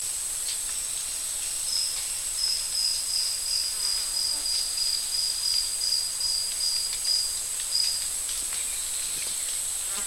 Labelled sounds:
Short-tailed Pygmy Tyrant (Myiornis ecaudatus)
- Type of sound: song?
- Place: Caño Colorado, Monagas, Venezuela
- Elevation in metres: 0
- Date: 1994-11-06 10:00
- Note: ID certainty 100%. (Archiv. tape 12 side A track 36 seq. A)